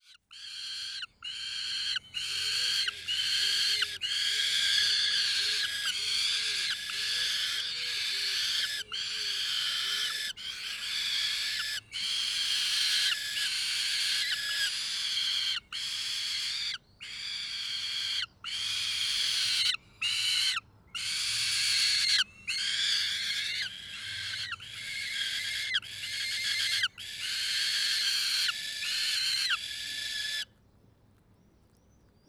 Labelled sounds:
Peregrine Falcon (Falco peregrinus)
- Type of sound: begging call
- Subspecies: brookei
- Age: nestling
- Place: Vega de Toledo (near Toledo), Toledo, Castilla-La Mancha, Spain
- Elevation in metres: 500
- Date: 2023-05-09 10:30
- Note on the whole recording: Three chickens from a hacking project